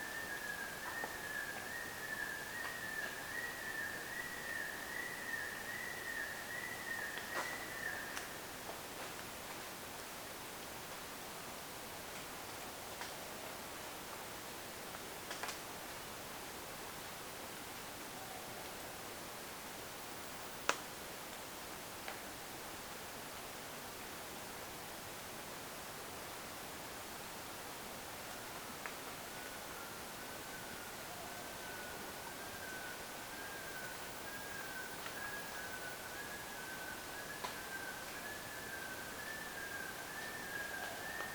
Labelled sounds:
Barred Long-tailed Cuckoo (Cercococcyx montanus)
- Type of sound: call